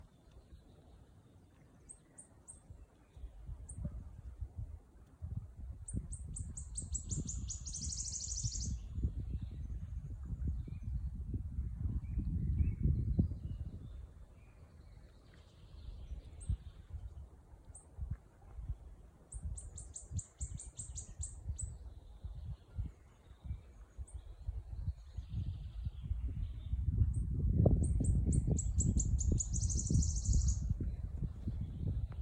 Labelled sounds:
Wood Warbler (Phylloscopus sibilatrix)
- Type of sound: song
- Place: Velamsund nature reserve (near Boo), Nacka Municipality, Stockholms län, Sweden
- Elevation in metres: 10
- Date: 2022-05-15 10:00